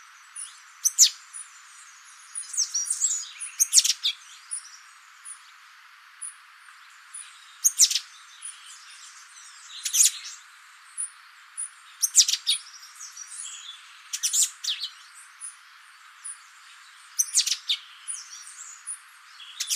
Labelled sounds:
Lemon-rumped Tanager (Ramphocelus icteronotus)
- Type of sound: song
- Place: Mindo, Pichincha, Ecuador
- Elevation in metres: 1200
- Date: 2015-04-10 06:30